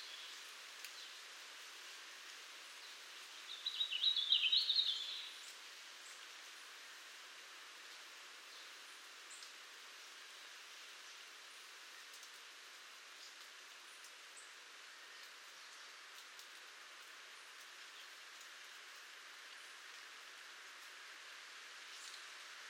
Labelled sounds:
Brown-capped Vireo (Vireo leucophrys)
- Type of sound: song